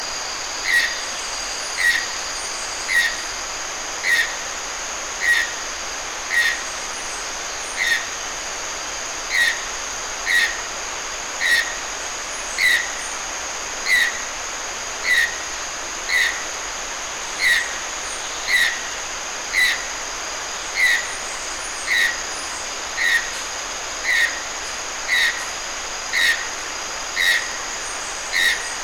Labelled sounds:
Citron-throated Toucan (Ramphastos citreolaemus)